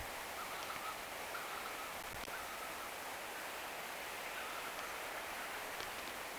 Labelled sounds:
Manx Shearwater (Puffinus puffinus)
- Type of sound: nocturnal flight call, song
- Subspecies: puffinus
- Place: Armorique Natural Regional Park (near Ouessant), Finistère, Bretagne, France
- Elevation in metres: 30
- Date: 2021-11-11 01:00